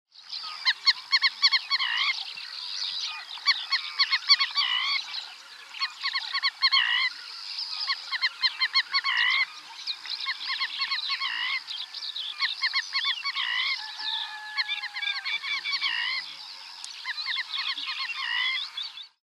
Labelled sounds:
Black-winged Lapwing (Vanellus melanopterus)
- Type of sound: flight call
- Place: Liben plain, Ethiopia
- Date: 2015-12-13 7:00